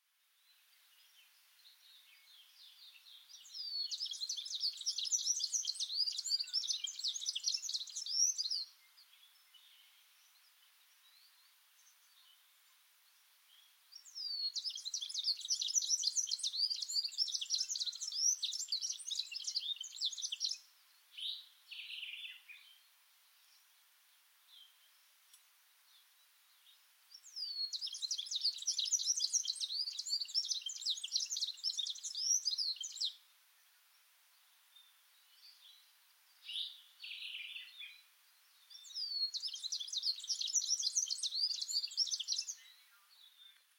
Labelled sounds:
Cape Canary (Serinus canicollis)
- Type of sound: song
- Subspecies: canicollis
- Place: Kirstenbosch Botanical Garden, Cape Town, Western Cape, South Africa
- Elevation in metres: 130
- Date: 2016-11-12 09:30